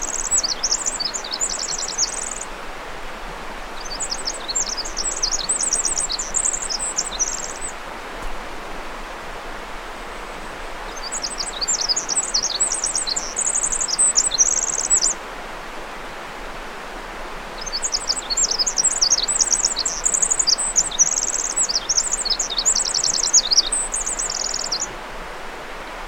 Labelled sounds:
Pacific Wren (Troglodytes pacificus)
- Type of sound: song
- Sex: male
- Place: Adanac Road at Byron Creek crossing, Crowsnest Pass, Alberta, Canada
- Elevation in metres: 1500
- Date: 2017-04-12 09:20
- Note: I could not get my back to the creek so there is the associated sound of water flowing